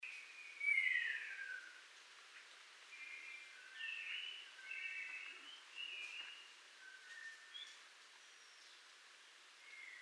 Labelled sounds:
Long-tailed Manakin (Chiroxiphia linearis)
- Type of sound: call
- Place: Limonar, near El Triunfo, Chiapas, Mexico
- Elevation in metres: 1100
- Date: 2015-03-27 14:56
- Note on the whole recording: not seen, multiple birds